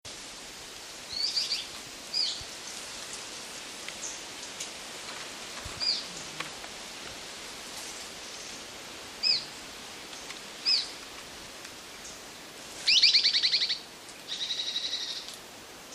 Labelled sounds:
Silvery-flanked Antwren (Myrmotherula luctuosa)
- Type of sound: call, song
- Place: Linhares, Espirito Santo, Brazil
- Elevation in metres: 50
- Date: 2013-02-03 09:30